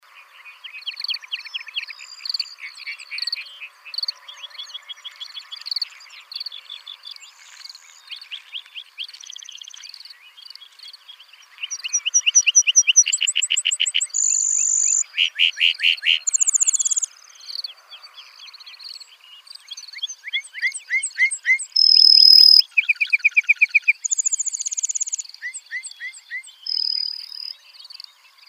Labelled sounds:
Lark Bunting (Calamospiza melanocorys)
- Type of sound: flight song, song
- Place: Pawnee National Grassland, Colorado, United States
- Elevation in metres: 1500
- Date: 2014-06-04 06:24
- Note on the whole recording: first recording location for this species this morning; multiple individuals involved